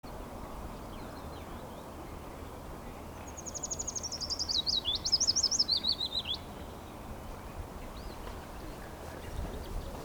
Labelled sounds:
Willow Warbler (Phylloscopus trochilus)
- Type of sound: song
- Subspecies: acredula
- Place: Viktoriya, gorod Cheboksary, Chuvashia, Russian Federation
- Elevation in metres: 120
- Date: 2018-05-13 09:00